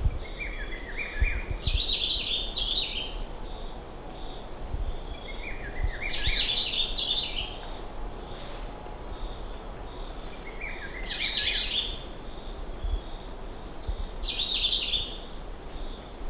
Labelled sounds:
Rufous-naped Greenlet (Pachysylvia semibrunnea)